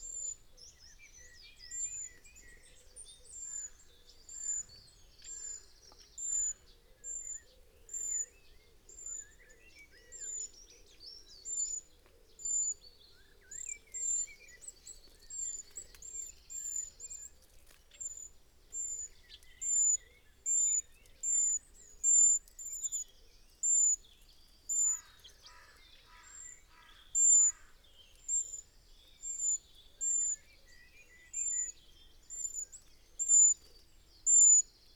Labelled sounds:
Eurasian Treecreeper (Certhia familiaris)
- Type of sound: call